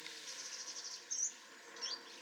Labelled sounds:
Yellow-browed Warbler (Phylloscopus inornatus)
- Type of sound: call
- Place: Herblay, Val-d'Oise, Île-de-France, France
- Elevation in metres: 20
- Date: 2020-11-29 08:00